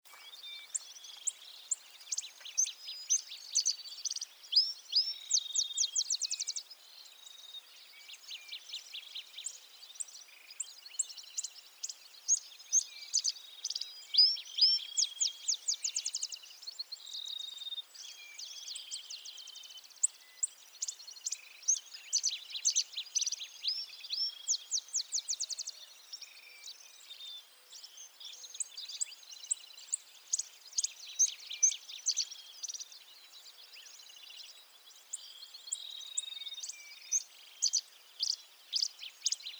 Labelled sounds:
Botteri's Sparrow (Peucaea botterii)
- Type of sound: song
- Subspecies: arizonae
- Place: Buenos Aires National Wildlife Refuge, Pima County, Arizona, United States
- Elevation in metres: 1000
- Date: 2010-08-11 05:25